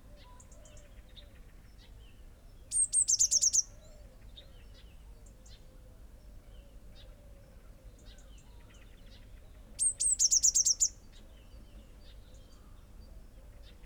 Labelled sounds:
Eurasian Blue Tit (Cyanistes caeruleus)